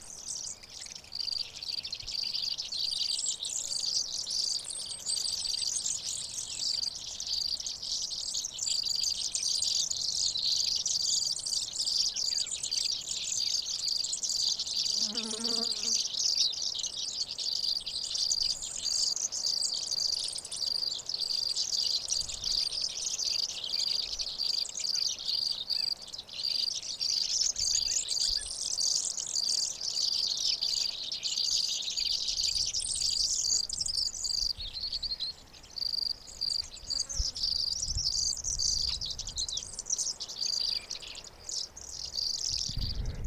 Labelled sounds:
Brewer's Sparrow (Spizella breweri)
- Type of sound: song